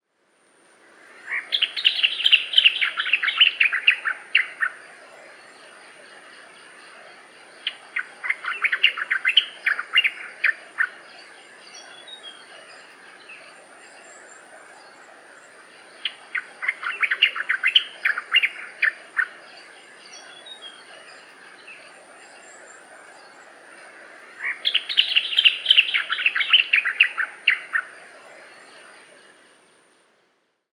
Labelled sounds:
Yellow-throated Bulbul (Pycnonotus xantholaemus)
- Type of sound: call
- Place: Keezhanthoor, Idukki, Kerala, India
- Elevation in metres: 850
- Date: 2022-07-23 10:00